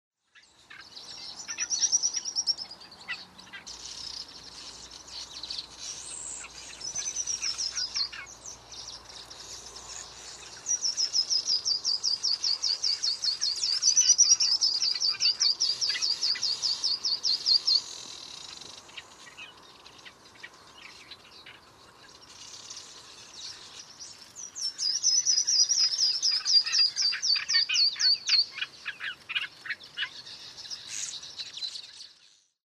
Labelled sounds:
Burnt-necked Eremomela (Eremomela usticollis)
- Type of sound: song
- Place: Polokwane Game Reserve, Polokwane, Limpopo, South Africa
- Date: 2013-02-04 09:00